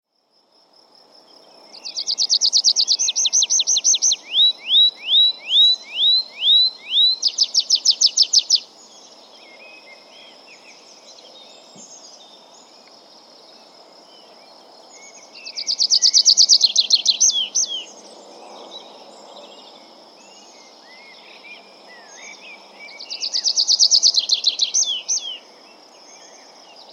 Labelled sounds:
Tree Pipit (Anthus trivialis)
- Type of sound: song
- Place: San Vicenzo de Marantes, Busto, Santiago de Compostela, A Coruña, Galicia, Spain
- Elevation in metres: 300
- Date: 2022-05-21 16:30